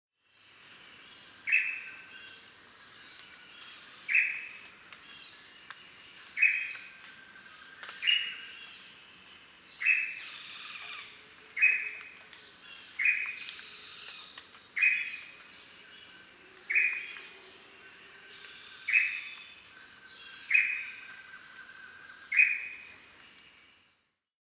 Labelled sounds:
Black-faced Antthrush (Formicarius analis)
- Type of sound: call
- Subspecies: panamensis
- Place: Plantation trail, Panama
- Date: 2015-02-21 6:00